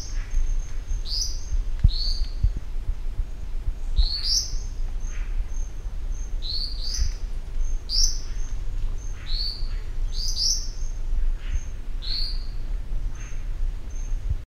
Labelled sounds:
Yellow-olive Flatbill (Tolmomyias sulphurescens)
- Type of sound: song